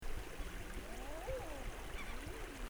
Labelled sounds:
Common Eider (Somateria mollissima)
- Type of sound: call
- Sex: male
- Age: adult
- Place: Quendale, Shetland Islands, Scotland, United Kingdom
- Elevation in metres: 10
- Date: 2021-04-24 10:00
- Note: Call from male (one of four pairs present) on sea at mouth of burn